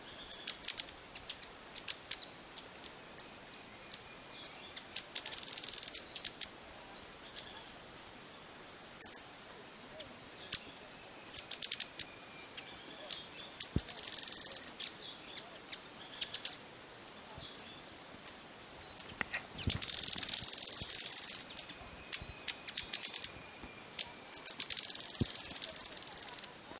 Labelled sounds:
Hooded Tanager (Nemosia pileata)